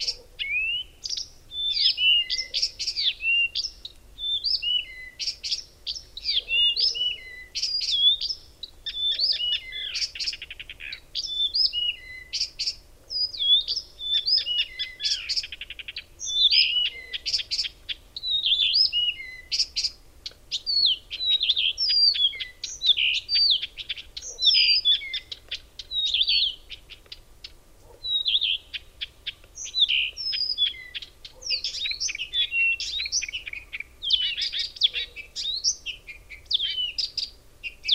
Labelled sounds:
Blyth's Reed Warbler (Acrocephalus dumetorum)